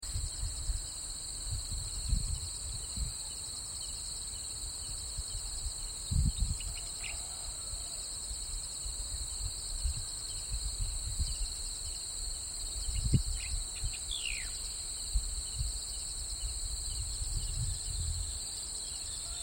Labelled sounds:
Striated Grassbird (Megalurus palustris)
- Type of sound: song
- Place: Genteng, Kabupaten Banyuwangi, Jawa Timur, Indonesia
- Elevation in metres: 420
- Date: 2019-03-28 06:00
- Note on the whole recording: Song starts at the 6 s mark. Mostly singing from the top of a small bush, but occasionally singing while flying up in the air and back into the vegetation. The location is a former paddy field, now wet swampy area. Common bird in the area